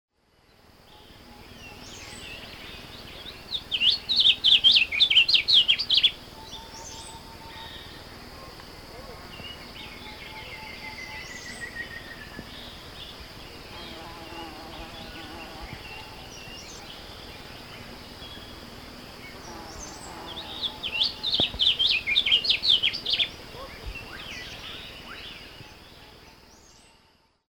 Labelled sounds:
Grey-crowned Yellowthroat (Geothlypis poliocephala)
- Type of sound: song
- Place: La Laguna de Las Ninfas, El Salvador
- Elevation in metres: 1800
- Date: 2007-07-25
- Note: Song is natural. Given from highland wetland in tall marsh grasses